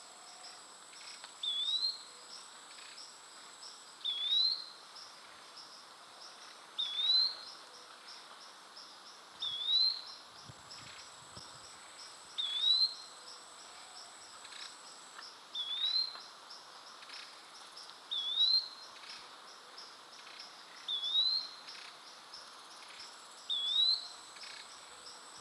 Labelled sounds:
Eastern Wood Pewee (Contopus virens)
- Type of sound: call